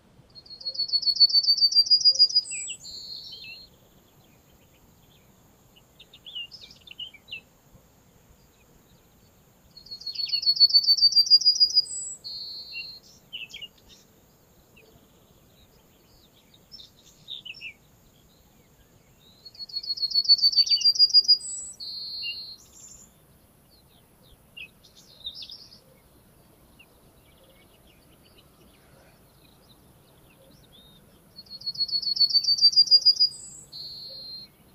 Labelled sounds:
Yellowhammer (Emberiza citrinella)
- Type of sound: song